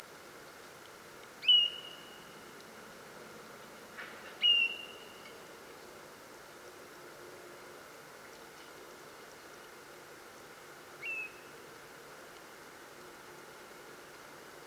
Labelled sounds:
European Golden Plover (Pluvialis apricaria)
- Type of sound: nocturnal flight call
- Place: Bremerhaven, Bremen, Germany
- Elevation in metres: 10
- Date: 2023-11-12 02:30